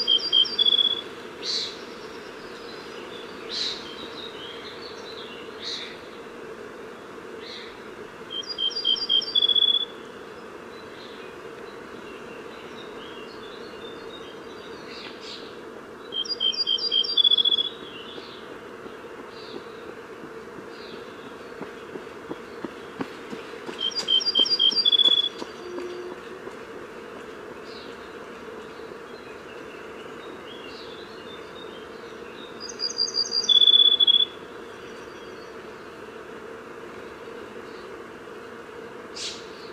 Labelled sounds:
Ortolan Bunting (Emberiza hortulana)
- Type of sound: song